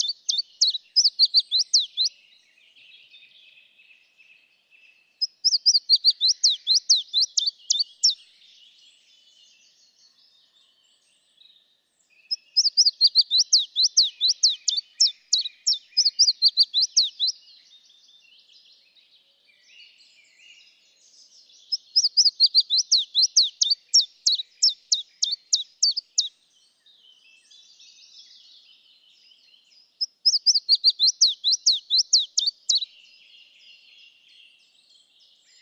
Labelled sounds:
Common Chiffchaff (Phylloscopus collybita)